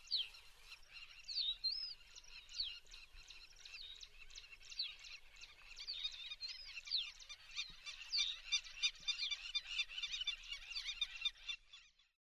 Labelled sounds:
Plain-backed Pipit (Anthus leucophrys)
- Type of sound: song